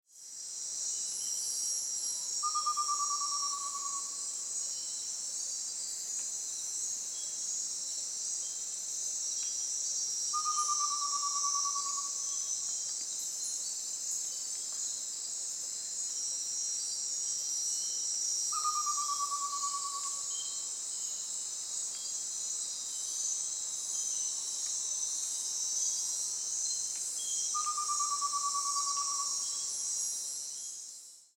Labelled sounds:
Amazonian Pygmy Owl (Glaucidium hardyi)
- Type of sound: song
- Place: Mana, piste Degrad Florian, French Guiana
- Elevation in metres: 42
- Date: 2008-10-18